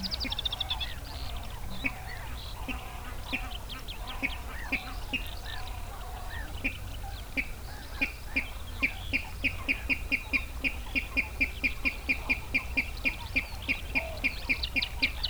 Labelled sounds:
Water Rail (Rallus aquaticus)